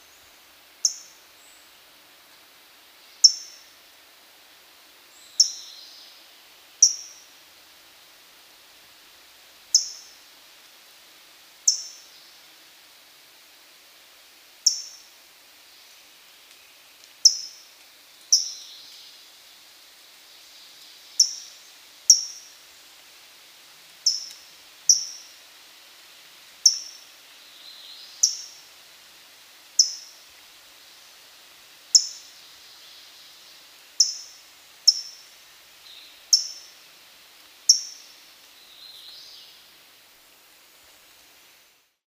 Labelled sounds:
Hooded Warbler (Setophaga citrina)
- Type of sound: call